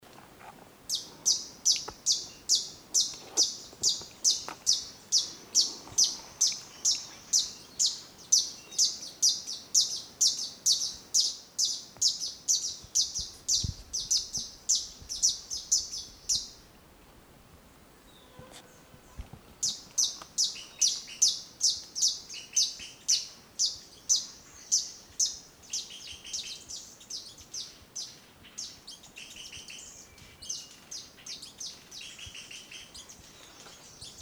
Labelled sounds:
Brown Violetear (Colibri delphinae)
- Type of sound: song
- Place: Campo Verde, Tumbes, Peru
- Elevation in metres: 750
- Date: 2009-06-15 09:40
- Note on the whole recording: Probably response to playback from two birds (same as in XC97093) about 9-12m up at edge of gap in humid forest. Seemed to prefer certain dangling dead sticks as song perches. One bird gave the 'static noise' vocalization while perched. Both of these birds were collected (LSU, CORBIDI)